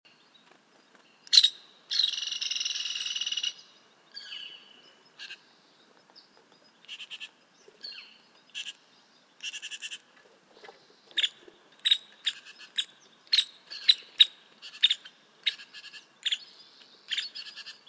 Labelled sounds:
Nuttall's Woodpecker (Dryobates nuttallii)
- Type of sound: call
- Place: Mike's Sky Rancho, Sierra San Pedro Martir, Baja California, Mexico
- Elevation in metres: 1200
- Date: 2021-05-17 19:19